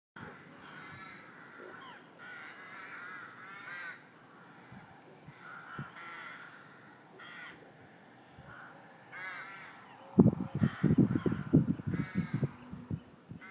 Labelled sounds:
Rook (Corvus frugilegus)
- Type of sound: call, flight call
- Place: Weisdale, Shetland Islands, Scotland, United Kingdom
- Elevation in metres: 50
- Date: 2019-03-14 14:44
- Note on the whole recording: Variety of calls from birds at and around colony